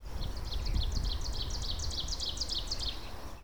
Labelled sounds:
Ovenbird (Seiurus aurocapilla)
- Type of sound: song
- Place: Rist Canyon, Larimer County, Colorado, United States
- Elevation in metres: 1800
- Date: 2016-05-30 10:07